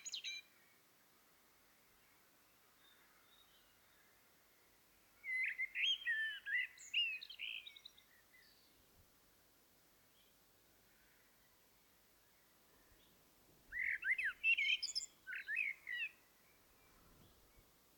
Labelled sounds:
Common Blackbird (Turdus merula)
- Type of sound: song